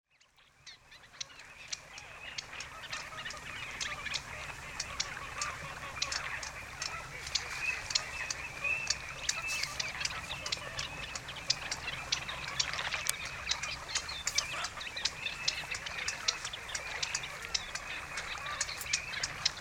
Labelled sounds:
Moustached Warbler (Acrocephalus melanopogon)
- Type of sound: alarm call, call
- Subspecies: melanopogon
- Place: Montsià (near Riumar), Tarragona, Catalunya, Spain
- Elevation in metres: 0
- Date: 2022-01-22 15:00